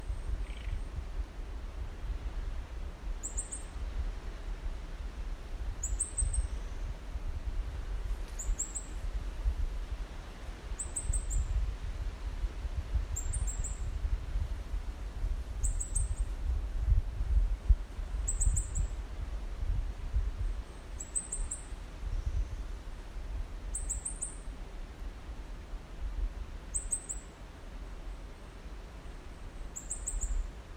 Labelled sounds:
Japanese Robin (Larvivora akahige)
- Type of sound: call
- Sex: male
- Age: adult
- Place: Taiwan, New Taipei City
- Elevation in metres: 900
- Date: 2021-03-23 07:31